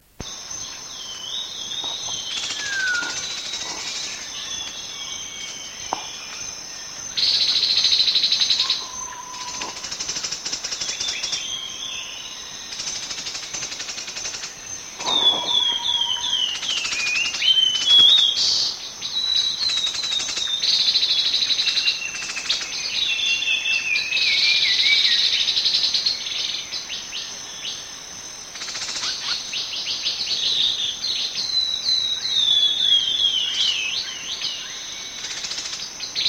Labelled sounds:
Grey-headed Babbler (Stachyris poliocephala)
- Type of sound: call
- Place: Sabah, Malaysia
- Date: 1989-12-01
- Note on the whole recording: Previously published on AVoCet as AV5624. Certainty: 100%. ID determined by: not specifically indicated; recordist normally sees birds recorded and indicates if any question; matches some XC cuts. GPS: very rough estimate from Google Earth